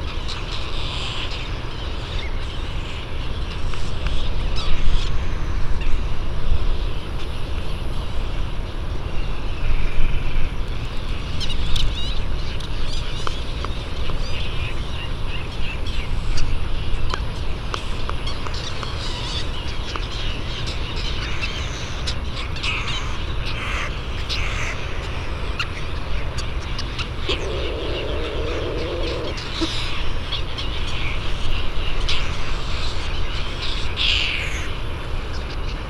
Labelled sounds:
Bonin Petrel (Pterodroma hypoleuca)